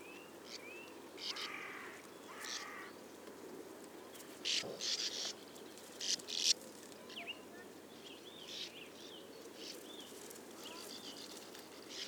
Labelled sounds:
Sand Martin (Riparia riparia)
- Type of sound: call